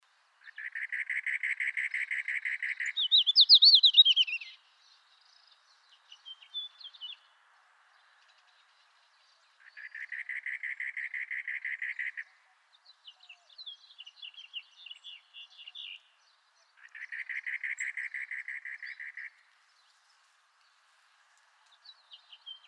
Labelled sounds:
Cactus Wren (Campylorhynchus brunneicapillus)
- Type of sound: song
- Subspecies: brunneicapillus
- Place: Estero El Soldado, San Carlos, Guaymas, Sonora, Mexico
- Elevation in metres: 0
- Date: 2018-05-08 06:23